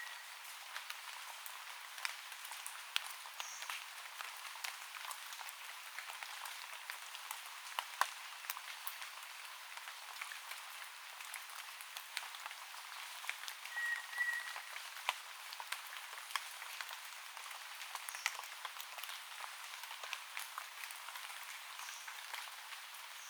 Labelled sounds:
Rufous-breasted Antthrush (Formicarius rufipectus)
- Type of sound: song